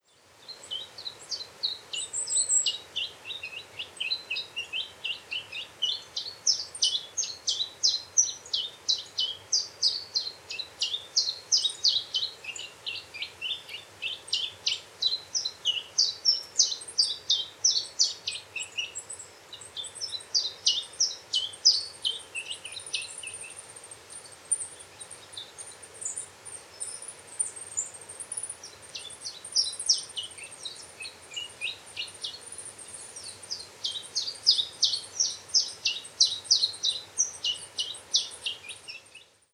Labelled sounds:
Common Chiffchaff (Phylloscopus collybita)
- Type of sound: song
- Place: Holmögadd, Västerbottens län, Sweden
- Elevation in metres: 0
- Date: 2022-09-28 08:00